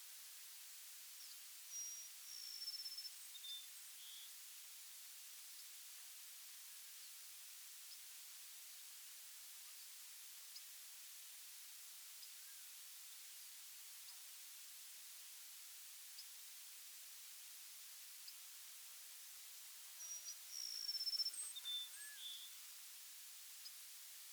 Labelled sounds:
Cassin's Sparrow (Peucaea cassinii)
- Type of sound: song
- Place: Cibola Valley Conservation Area, La Paz County, Arizona, United States
- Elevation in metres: 75
- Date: 2012-06-05 12:00
- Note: Documentation for an extralimital record. Natural song interval